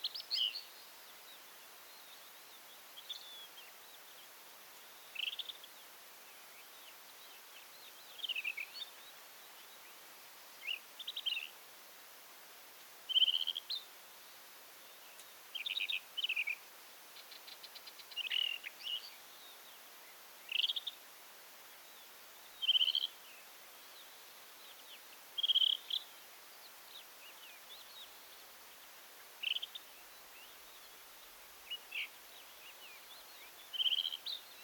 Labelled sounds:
Rufous-tailed Scrub Robin (Cercotrichas galactotes)
- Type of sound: song